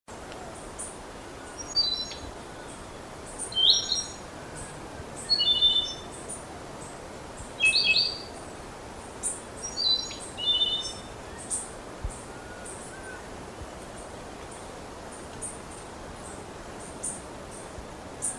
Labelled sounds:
Andean Solitaire (Myadestes ralloides)
- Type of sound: song
- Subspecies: plumbeiceps
- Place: 9km ENE Mindo, Pichincha, Ecuador
- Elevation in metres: 2200
- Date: 1997-07-20 07:45
- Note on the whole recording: Natural song from a bird about 3-5m up in understory forest. Brought in with playback and seen well after recording